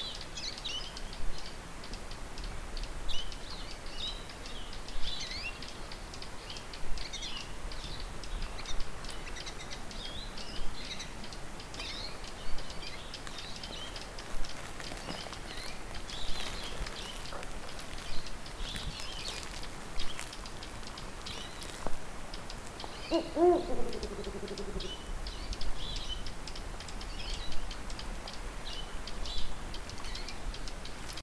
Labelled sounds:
Lesser Horned Owl (Bubo magellanicus)
- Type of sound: song